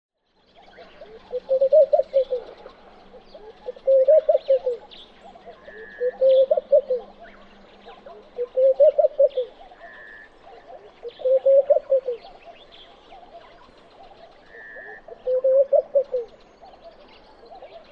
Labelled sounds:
Laughing Dove (Spilopelia senegalensis)
- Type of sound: song
- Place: Mole National Park, Ghana
- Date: 2022-03-19 08:00